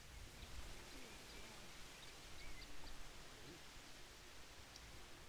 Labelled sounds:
Little Stint (Calidris minuta)
- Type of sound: flight call
- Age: juvenile
- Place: Borough of Swale (near Oare), Kent, England, United Kingdom
- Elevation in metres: 0
- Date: 2022-09-22 14:30
- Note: 7 juvs were fluched by a Common Kestrel